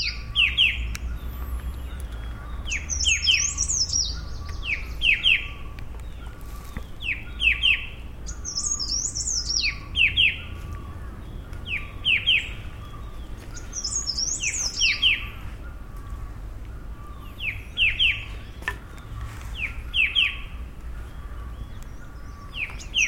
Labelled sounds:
Himalayan Shrike-babbler (Pteruthius ripleyi)